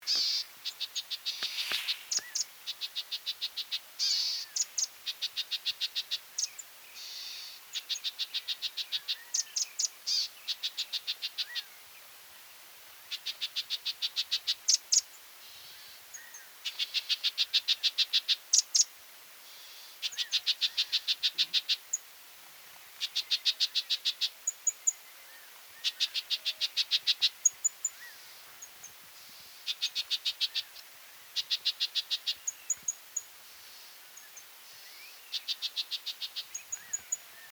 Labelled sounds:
Black-tailed Gnatcatcher (Polioptila melanura)
- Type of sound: call, song
- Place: Cibola, La Paz County, Arizona, United States
- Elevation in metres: 70
- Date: 2020-04-20 06:00